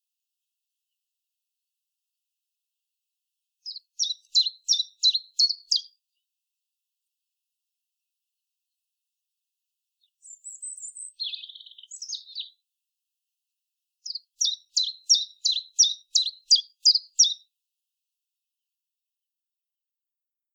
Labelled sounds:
Common Chiffchaff (Phylloscopus collybita)
- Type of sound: song